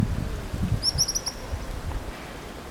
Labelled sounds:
Tropical Kingbird (Tyrannus melancholicus)
- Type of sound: song
- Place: Cortijo de San José, Sabaneta, Antioquia, Colombia
- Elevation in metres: 1600
- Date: 2013-10-29 16:40
- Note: Bird perched in the top of the tree Mangifera indica